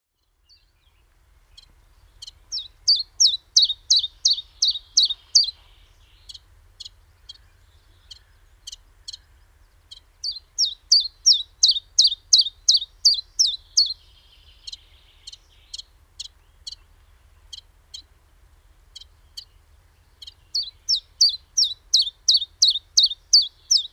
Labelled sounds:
Common Chiffchaff (Phylloscopus collybita)
- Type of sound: song
- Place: Ellekrattet, Grenen, Skagen, Frederikshavn Municipality, North Denmark Region, Denmark
- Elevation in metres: 0
- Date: 2023-06-06 09:00